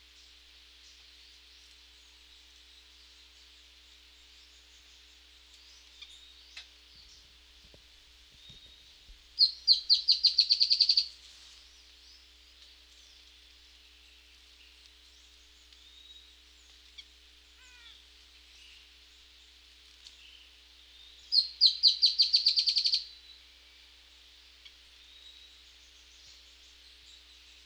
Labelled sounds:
Dusky-tailed Antbird (Drymophila malura)
- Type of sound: song